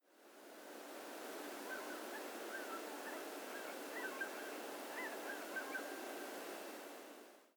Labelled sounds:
Greater White-fronted Goose (Anser albifrons)
- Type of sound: nocturnal flight call
- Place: Tychy Hetmańska (near Tychy), Tychy, śląskie, Poland
- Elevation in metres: 260
- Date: 2020-03-05 03:11